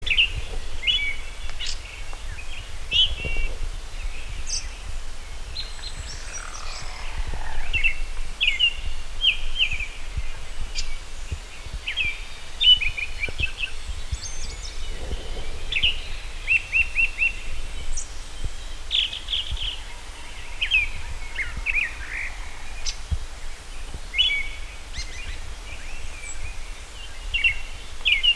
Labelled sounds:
Rufous-collared Thrush (Turdus rufitorques)
- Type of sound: song
- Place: Fuentes Georginas, Quetzaltenango, Guatemala
- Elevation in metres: 2300
- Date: 1991-04-11 06:40
- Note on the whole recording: Edge of broadleaf forest along access road